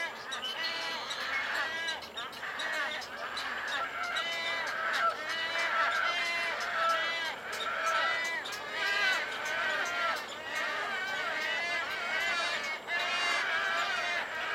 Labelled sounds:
Wood Stork (Mycteria americana)
- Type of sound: begging call